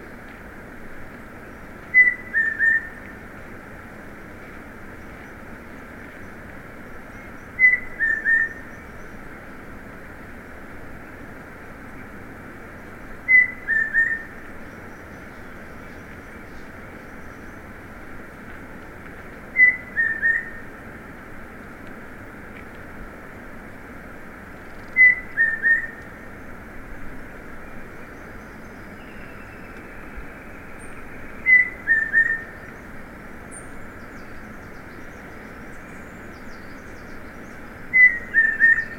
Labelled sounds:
Bay Antpitta (Grallaria capitalis)
- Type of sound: song